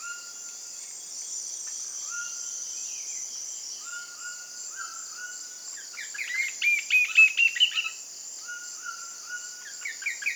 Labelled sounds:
Dusky Antbird (Cercomacroides tyrannina)